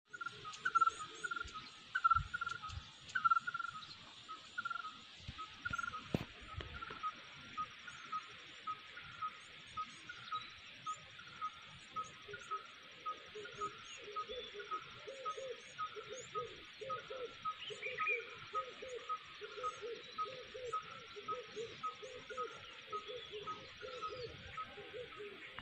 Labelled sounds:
Red-fronted Tinkerbird (Pogoniulus pusillus)
- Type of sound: call, song
- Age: adult
- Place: Mandegee farm, oloitoktok, Kenya
- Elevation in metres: 1500
- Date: 2022-04-14 17:16
- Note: 3 different call types from 3 individuals heard in the woods